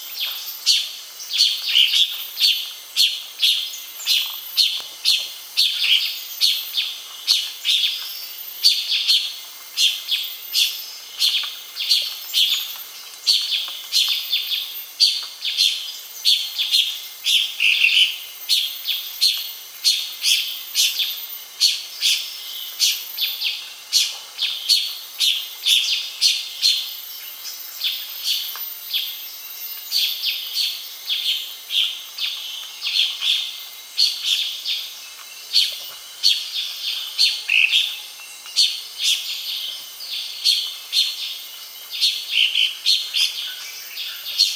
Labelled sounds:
Abbott's Babbler (Malacocincla abbotti)
- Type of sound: call